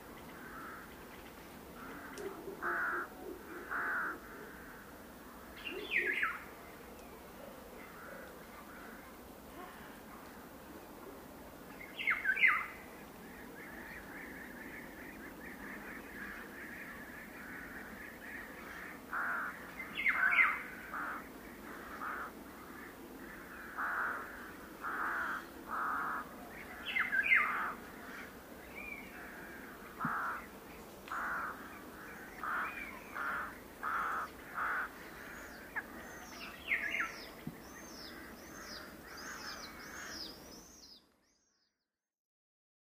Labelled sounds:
Eurasian Golden Oriole (Oriolus oriolus)